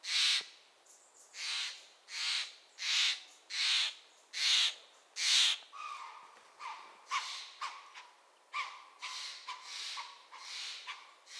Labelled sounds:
Steller's Jay (Cyanocitta stelleri)
- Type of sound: call